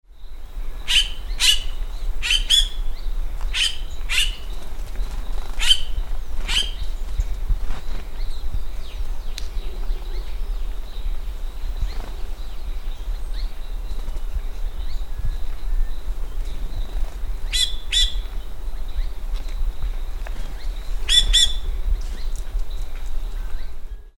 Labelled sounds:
Northern Mountain Cacique (Cacicus leucoramphus)
- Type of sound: call?
- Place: Abra Patricia, Amazonas, Peru
- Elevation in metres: 2300
- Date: 2008-11-27 7:15